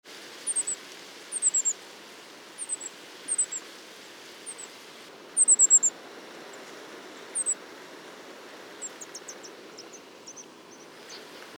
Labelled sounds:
Red-backed Fairywren (Malurus melanocephalus)
- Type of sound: Call
- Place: Lake Mitchell, Mount Molloy, Atherton Tableland Qld, Australia
- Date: 2011-12-24 15:02